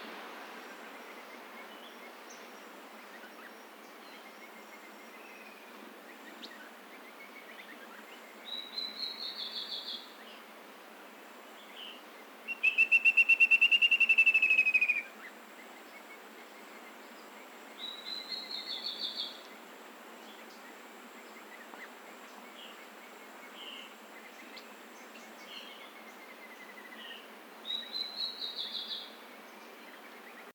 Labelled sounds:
Dull-mantled Antbird (Sipia laemosticta)
- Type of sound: Loudsong (natural)